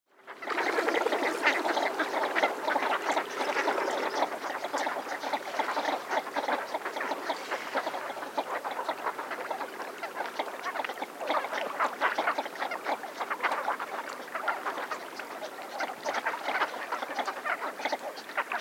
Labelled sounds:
Northern Shoveler (Spatula clypeata)
- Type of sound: call
- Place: Dunes of Texel National Park (near Den Hoorn Texel), Texel, North Holland, Netherlands
- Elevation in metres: 0
- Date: 2013-03-30 15:00
- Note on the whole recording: Group of 100+ birds loudly advertising in groups around females